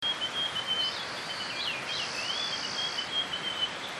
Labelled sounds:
Russet-crowned Warbler (Myiothlypis coronata)
- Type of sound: song
- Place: Provincia de Imbabura, Ecuador
- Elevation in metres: 2700
- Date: 2018-01-29 09:30